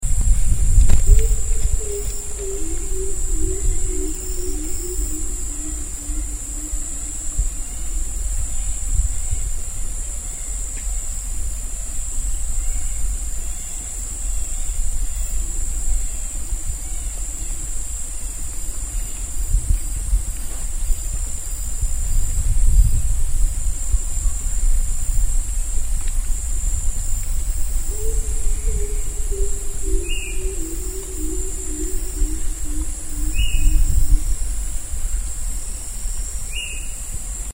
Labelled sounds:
Ivory-billed Coucal (Centropus menbeki)
- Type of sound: song
- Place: Jalan Korea, near Nimbokrang Village, Papua, New Guinea, Indonesia
- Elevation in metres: 30
- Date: 2008-08-02